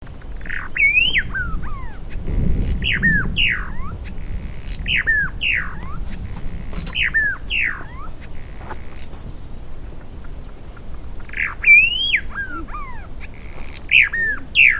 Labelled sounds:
Black-crowned Tchagra (Tchagra senegalus)
- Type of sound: call, song
- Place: Morocco Oued Massa, Morocco
- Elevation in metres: 20
- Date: 2013-02-03 12:30